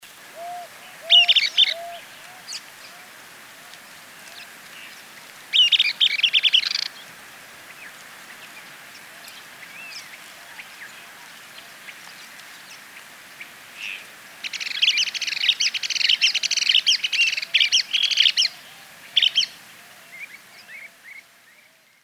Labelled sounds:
Lesser Wagtail-Tyrant (Stigmatura napensis)
- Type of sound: call, duet, song
- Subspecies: bahiae
- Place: Lagoa Grande, Pernambuco State, Brazil
- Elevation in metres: 370
- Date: 2001-11-17 07:46
- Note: Degraded caatinga. The first vocalizations are by a single bird. It then flew to its mate and the pair sang a duet